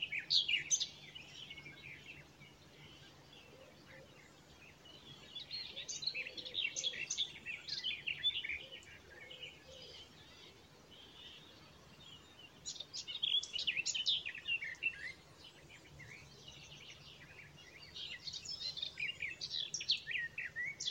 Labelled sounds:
Garden Warbler (Sylvia borin)
- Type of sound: song